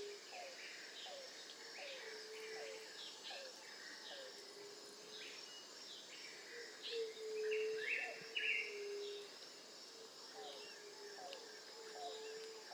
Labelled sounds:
Yellow-billed Cuckoo (Coccyzus americanus)
- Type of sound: song